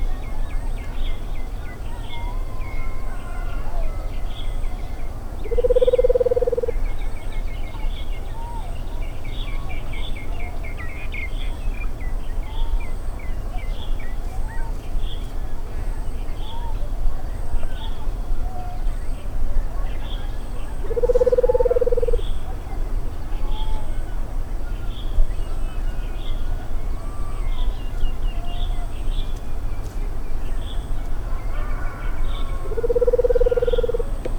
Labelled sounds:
Madagascar Hoopoe (Upupa marginata)
- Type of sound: song